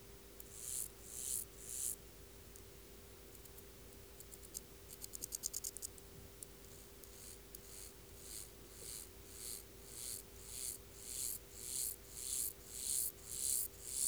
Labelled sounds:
Mottled Grasshopper (Myrmeleotettix maculatus)